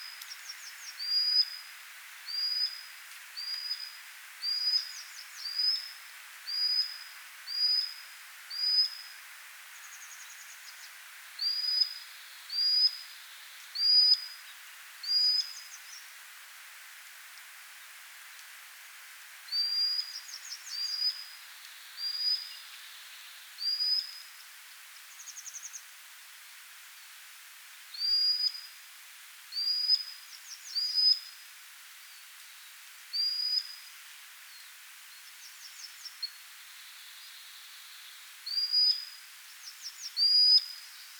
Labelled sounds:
Common Sandpiper (Actitis hypoleucos)
- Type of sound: call
- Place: Rechka Mishiha village at Baikal Ringing Station, Tankhoy, Irkutsk, Russian Federation
- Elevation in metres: 461
- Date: 2018-05-27 13:46